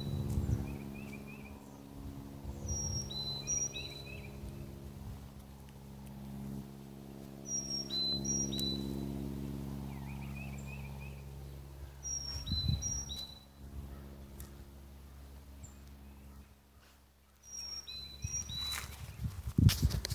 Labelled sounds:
Carolina Chickadee (Poecile carolinensis)